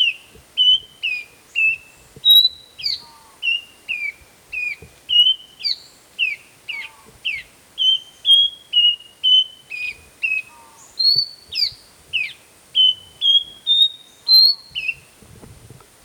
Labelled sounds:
Northern Nightingale-Wren (Microcerculus philomela)
- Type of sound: song